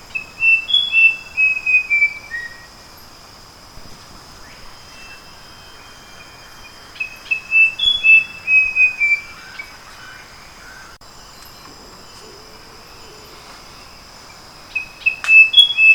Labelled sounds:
Northern Fantail (Rhipidura rufiventris)
- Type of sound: call